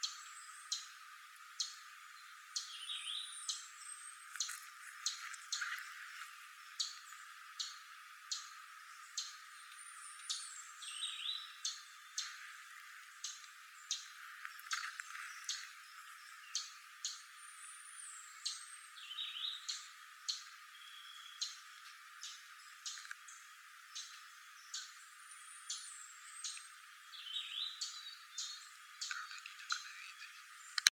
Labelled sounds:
Canada Warbler (Cardellina canadensis)
- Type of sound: call